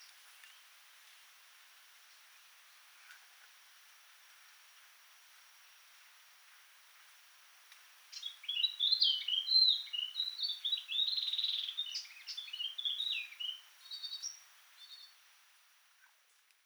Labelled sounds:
White-browed Crombec (Sylvietta leucophrys)
- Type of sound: song